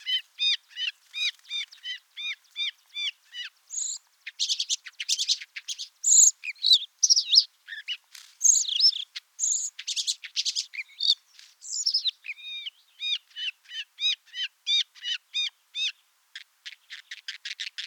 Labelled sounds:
Bluethroat (Luscinia svecica)
- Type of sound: song